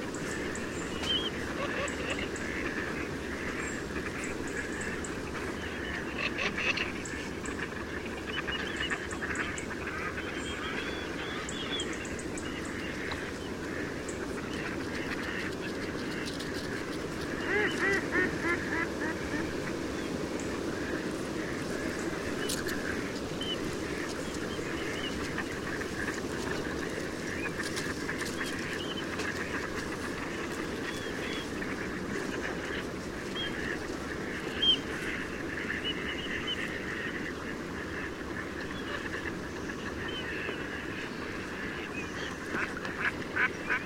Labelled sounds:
Mallard (Anas platyrhynchos)
- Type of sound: call